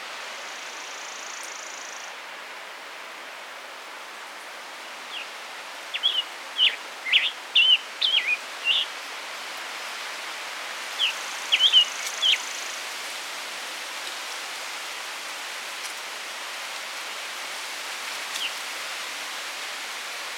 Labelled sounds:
Scarlet Tanager (Piranga olivacea)
- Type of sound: song